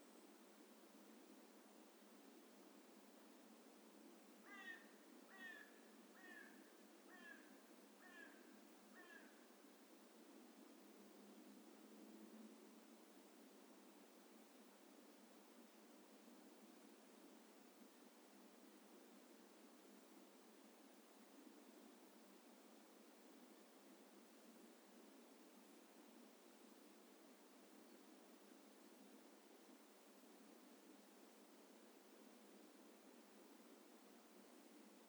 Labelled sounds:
Carrion Crow (Corvus corone)